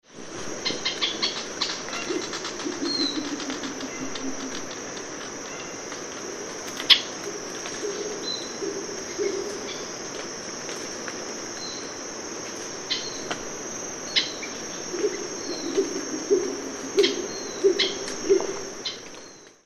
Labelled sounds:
Kadavu Fantail (Rhipidura personata)
- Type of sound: call
- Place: Vunisea - Namara Road, Kadavu, Fiji
- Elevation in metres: 100
- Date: 2012-06-28 15:28
- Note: same bird as XC 109243. Bird foraging in low strata on edge of secondary forest. Recording equipment: Telinga Pro 7 Stereo Dat Mic, Sound Devices 702